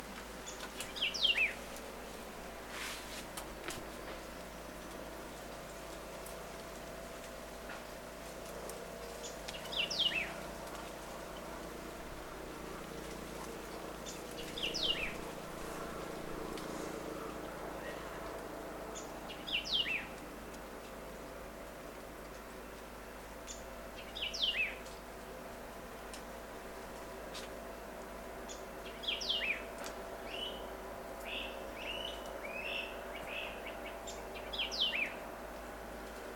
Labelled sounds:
White-eyed Vireo (Vireo griseus)
- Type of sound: call
- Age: nestling
- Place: West Lake Trail, Everglades National Park, United States
- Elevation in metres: 0
- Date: 2023-03-29 14:00
- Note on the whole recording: 29 March 2023 - West Lake Trail, Everglades National Park Many of them singing in the mangrove. Only spotted one very quickly Thanks to Bobby Wilcox at Xeno-Canto for help with the ID